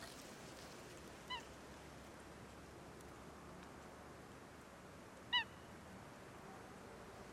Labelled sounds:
Eurasian Coot (Fulica atra)
- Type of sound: nocturnal flight call
- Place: Carolles, Manche, Normandie, France
- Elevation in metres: 60
- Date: 2022-03-15 03:00